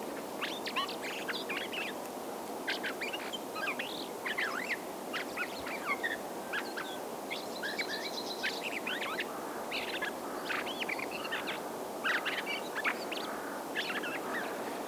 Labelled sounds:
Fieldfare (Turdus pilaris)
- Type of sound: song